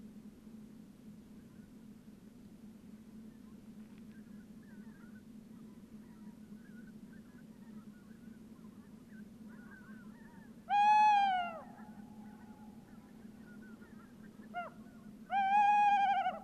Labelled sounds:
Tawny Owl (Strix aluco)
- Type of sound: song